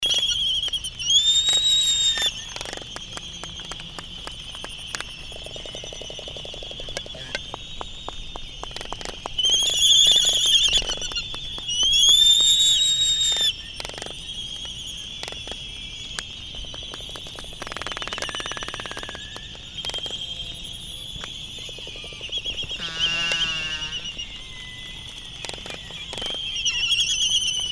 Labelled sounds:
Laysan Albatross (Phoebastria immutabilis)
- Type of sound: call, song, bill clappering
- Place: Sand Island Midway Atoll, United States
- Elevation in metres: 10
- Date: 2012-03-12 18:50